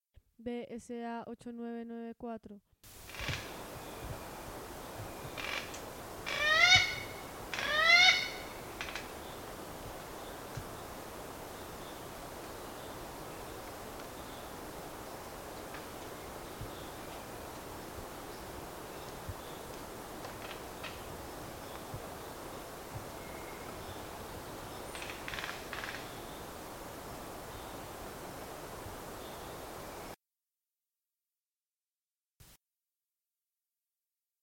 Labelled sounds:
Black-billed Mountain Toucan (Andigena nigrirostris)
- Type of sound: song
- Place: Sisavita, Carrizal, Cucutilla, Norte de Santander, Colombia
- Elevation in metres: 2380
- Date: 2002-04-28